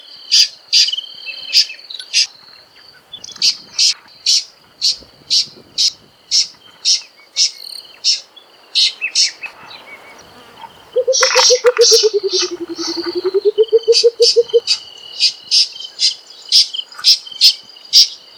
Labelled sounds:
Speckled Mousebird (Colius striatus)
- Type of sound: call
- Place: Klerksdorp, Southern DC, North West, South Africa
- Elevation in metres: 1300
- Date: 2018-01-04 05:00
- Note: Bird singing from top of low bush